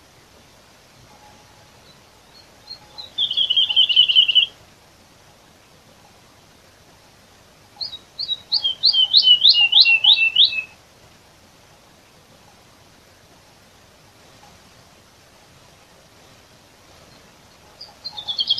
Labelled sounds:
Woodlark (Lullula arborea)
- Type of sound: song